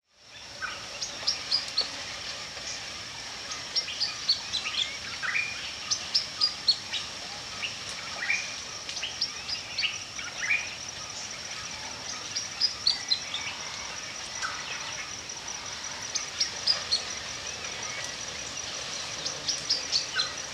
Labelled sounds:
Ashy Flycatcher (Muscicapa caerulescens)
- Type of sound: song
- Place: Kafue National Park, Zambia
- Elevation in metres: 1100
- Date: 2023-08-27 08:30